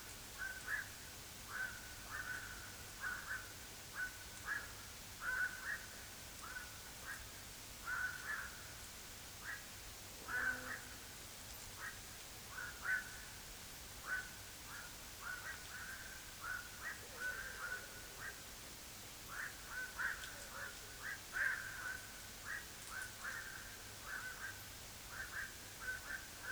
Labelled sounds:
Black-crowned Night Heron (Nycticorax nycticorax)
- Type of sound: nocturnal flight call